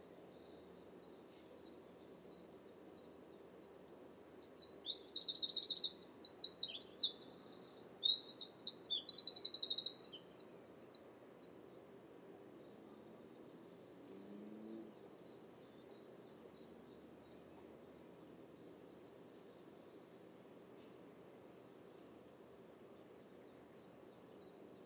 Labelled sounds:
Eurasian Wren (Troglodytes troglodytes)
- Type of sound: song